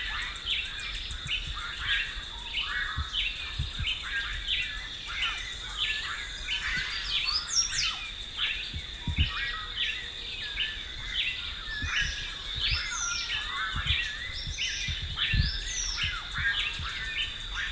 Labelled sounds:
Ruby-crowned Tanager (Tachyphonus coronatus)
- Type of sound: song
- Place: PP Urugua-i, Misiones, Argentina
- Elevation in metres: 320
- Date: 2018-12-02 06:00